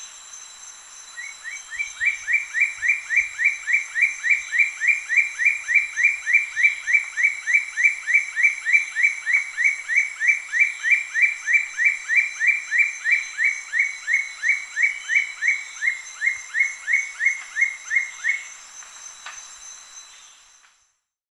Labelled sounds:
Black-breasted Puffbird (Notharchus pectoralis)
- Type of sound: song